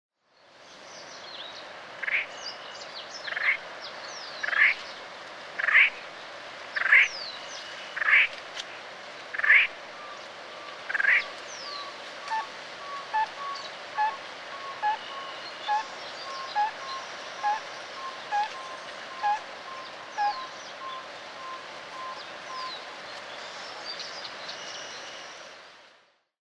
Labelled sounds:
Vieillot's Barbet (Lybius vieilloti)
- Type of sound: song
- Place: Kiang West, Lower River, Gambia
- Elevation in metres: 40
- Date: 2018-06-20 17:30